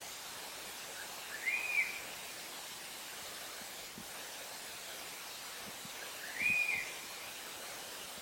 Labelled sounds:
Black Hawk-Eagle (Spizaetus tyrannus)
- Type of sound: call
- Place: PN La Tigra, sendero Reales Minas, Honduras
- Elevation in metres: 1800
- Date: 2015-10-26 09:30